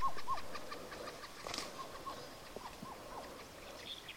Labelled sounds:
Madagascar Snipe (Gallinago macrodactyla)
- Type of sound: call
- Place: Mananara Lodge, Anjozorobe, Madagascar
- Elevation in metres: 1300
- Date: 2016-11-04 08:00
- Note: A stationary bird calling, we later found it was near a nest